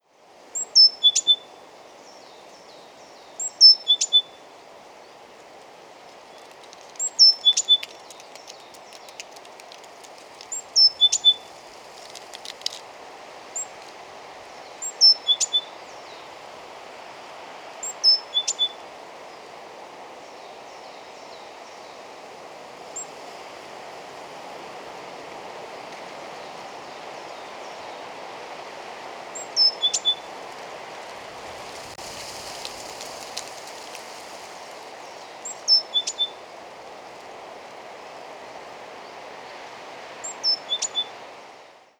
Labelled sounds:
Great Tit (Parus major)
- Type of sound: call
- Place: Salvezines, Aude, Occitanie, France
- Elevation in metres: 1100
- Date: 2021-02-28 15:05